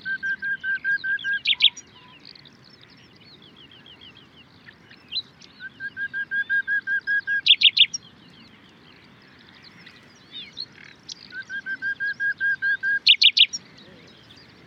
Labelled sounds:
Common Nightingale (Luscinia megarhynchos)
- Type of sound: song